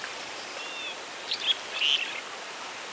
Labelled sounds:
Red-rumped Swallow (Cecropis daurica)
- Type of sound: flight call
- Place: Campiña Sur (near Llera), Badajoz, Extremadura, Spain
- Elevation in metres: 380
- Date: 2020-05-13 19:00